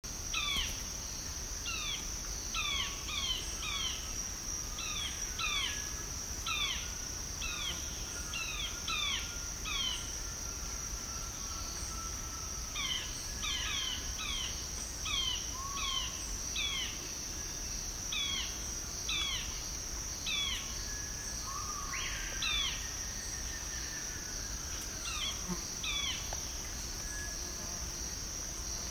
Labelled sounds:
Dusky-chested Flycatcher (Myiozetetes luteiventris)
- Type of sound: call
- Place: Centro de Investigación y Conservación de Río Los Amigos (CICRA), Peru
- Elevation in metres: 260
- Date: 2018-08-02 08:00